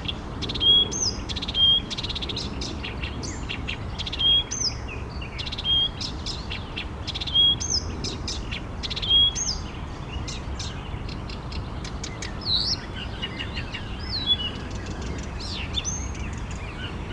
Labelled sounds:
Blyth's Reed Warbler (Acrocephalus dumetorum)
- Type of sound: song